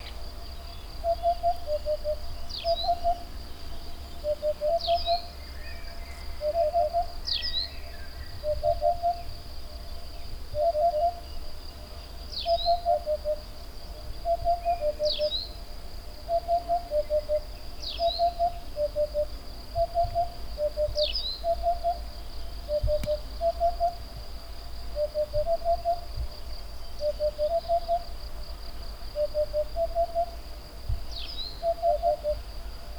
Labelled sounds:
Eurasian Hoopoe (Upupa epops)
- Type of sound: song
- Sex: male
- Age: adult
- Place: Gmina Lipsk (near Jaczniki), Powiat augustowski, Podlaskie, Poland
- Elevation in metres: 140
- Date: 2021-06-04 10:00
- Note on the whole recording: Two males